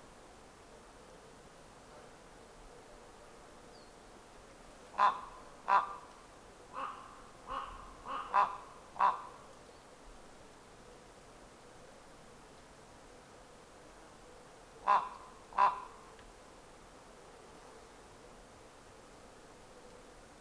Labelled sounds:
Northern Raven (Corvus corax)
- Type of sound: call